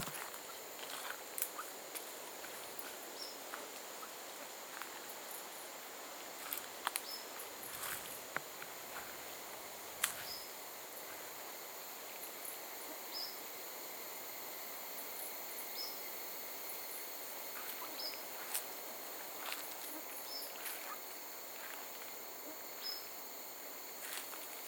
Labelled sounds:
Melanesian Whistler (Pachycephala chlorura)
- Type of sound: call
- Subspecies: chlorura
- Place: Ilvualam gardens, Vanuatu
- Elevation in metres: 55
- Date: 2020-12-16 17:08